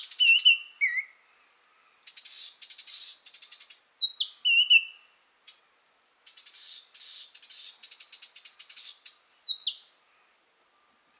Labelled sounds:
Fawn-breasted Wren (Cantorchilus guarayanus)
- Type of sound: subsong